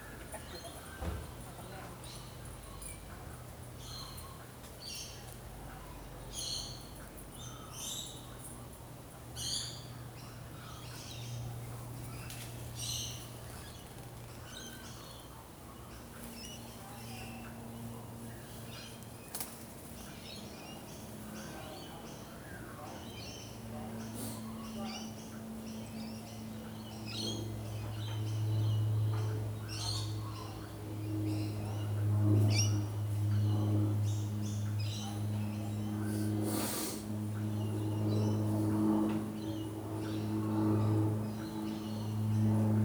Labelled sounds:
Noisy Miner (Manorina melanocephala)
- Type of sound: call